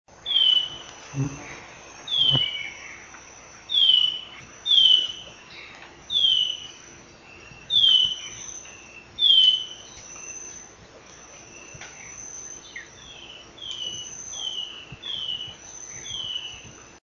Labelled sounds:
Alagoas Antwren (Myrmotherula snowi)
- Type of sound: song
- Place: Brazil Estação Ecológica de Murici, Alagoas, Brazil
- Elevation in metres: 500
- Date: 2007-06-13 08:40